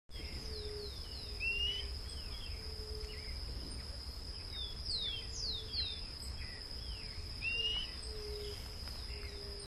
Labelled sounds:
Fuscous Flycatcher (Cnemotriccus fuscatus)
- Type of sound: song
- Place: Bella Unión, Artigas, Uruguay
- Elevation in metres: 60
- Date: 2014-11-08 10:00